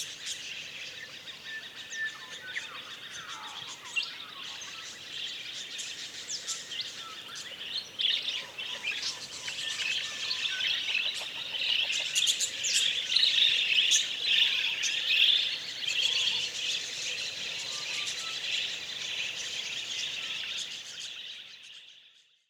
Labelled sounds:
Budgerigar (Melopsittacus undulatus)